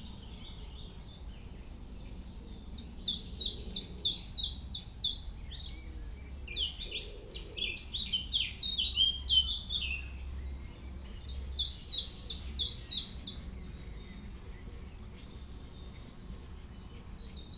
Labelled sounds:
Common Chiffchaff (Phylloscopus collybita)
- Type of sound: song